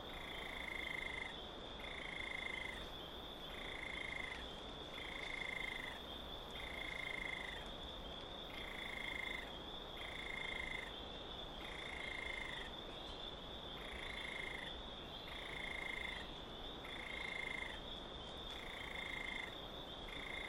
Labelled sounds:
Stiles's Tapaculo (Scytalopus stilesi)
- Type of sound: song